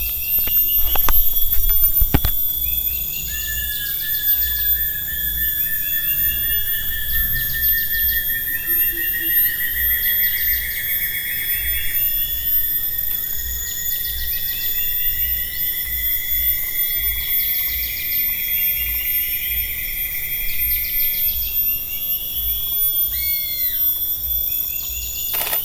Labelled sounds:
Square-tailed Drongo-Cuckoo (Surniculus lugubris)
- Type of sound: song
- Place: Taman Negara National Park, Malaysia
- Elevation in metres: 220
- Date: 2019-05-30 11:30